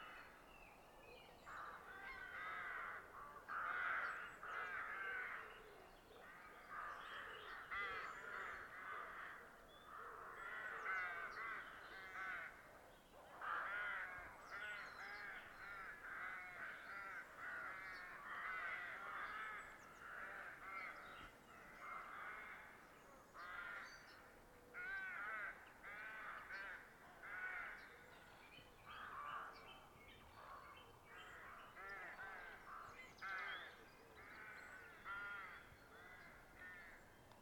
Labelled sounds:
Rook (Corvus frugilegus)
- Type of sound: call